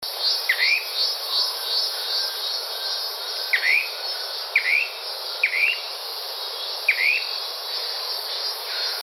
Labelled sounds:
Opal-crowned Manakin (Lepidothrix iris)
- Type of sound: song
- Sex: male
- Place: Parauapebas, Para, Brazil
- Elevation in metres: 240
- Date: 2011-09-17 08:30